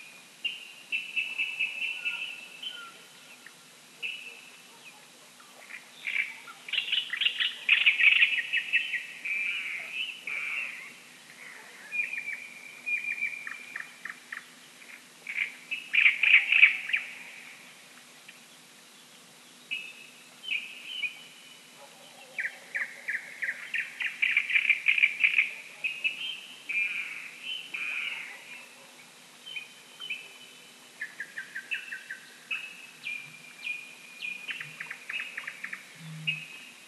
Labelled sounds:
Water Rail (Rallus aquaticus)
- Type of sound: song